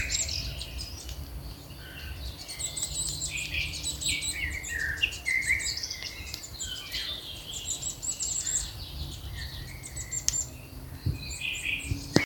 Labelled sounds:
Eurasian Nuthatch (Sitta europaea)
- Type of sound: begging call
- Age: juvenile
- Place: Osijek, Općina Osijek, Osječko-baranjska županija, Croatia
- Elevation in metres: 10
- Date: 2021-05-06 14:30